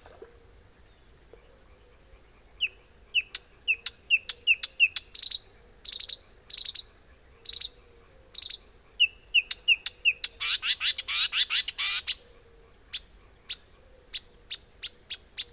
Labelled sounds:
Marsh Warbler (Acrocephalus palustris)
- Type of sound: song